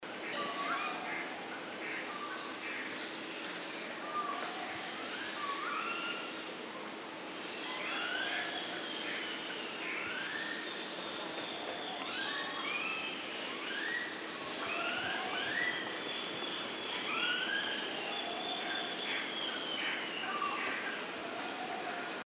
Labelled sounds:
Black-faced Cotinga (Conioptilon mcilhennyi)
- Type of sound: call, song
- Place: Rio Chandless, Parque Estadual Chandless, Manoel Urbano, Acre, Brazil
- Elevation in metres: 190
- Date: 2008-02-16 8:40